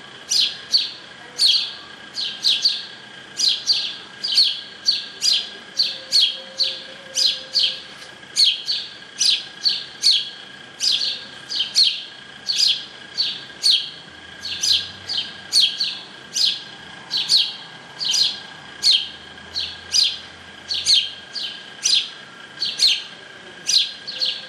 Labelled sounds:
House Sparrow (Passer domesticus)
- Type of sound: call